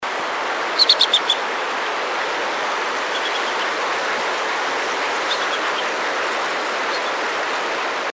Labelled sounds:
Ibisbill (Ibidorhyncha struthersii)
- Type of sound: call
- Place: Paro Chuu, Bhutan
- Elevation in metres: 2400
- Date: 2012-11-03 09:30